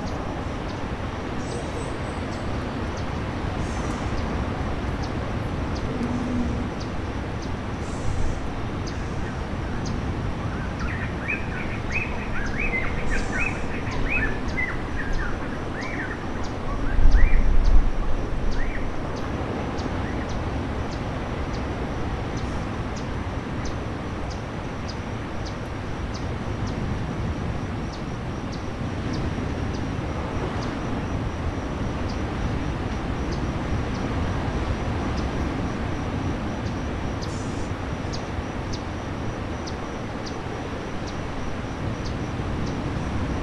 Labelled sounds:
White-lored Gnatcatcher (Polioptila albiloris)
- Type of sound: call
- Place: Provincia de Guanacaste, Costa Rica
- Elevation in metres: 20
- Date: 2017-01-21 07:00